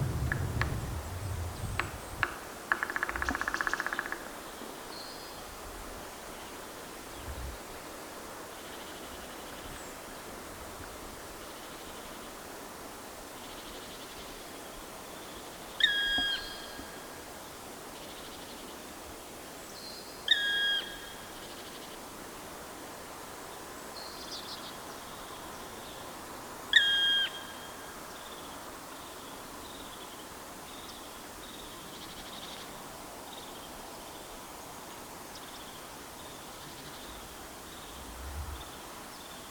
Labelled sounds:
Black Woodpecker (Dryocopus martius)